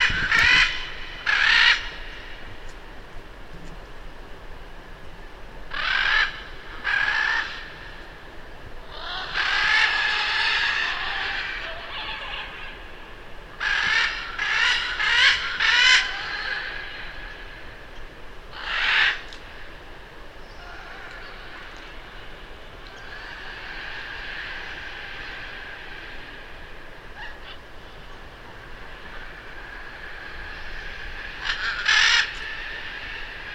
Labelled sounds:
Military Macaw (Ara militaris)
- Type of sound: call
- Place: canyon del sabino Santa María Tecomavaca, Santa María Tecomavaca, Oaxaca, Mexico
- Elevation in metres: 650
- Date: 2017-07-04 08:30
- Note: wildtronics mono amplified DR05 audacity AuFilter and normalized -3db